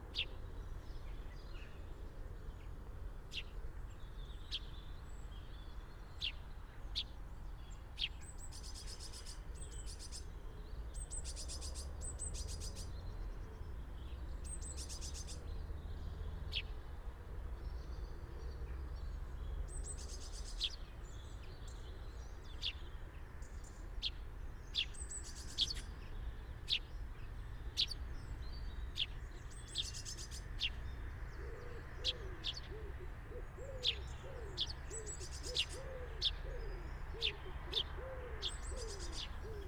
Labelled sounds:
Eurasian Tree Sparrow (Passer montanus)
- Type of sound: call